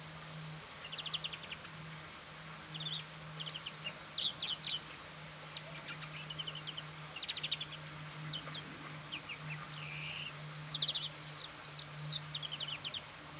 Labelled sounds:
European Greenfinch (Chloris chloris)
- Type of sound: song
- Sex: male
- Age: adult
- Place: Aichtal, Stuttgart, Baden-Württemberg, Germany
- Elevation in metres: 380
- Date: 2024-02-28 09:53